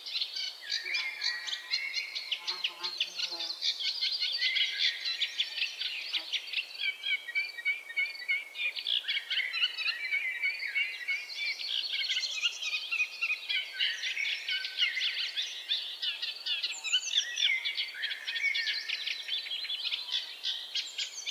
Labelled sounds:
Eurasian Reed Warbler (Acrocephalus scirpaceus)
- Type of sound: song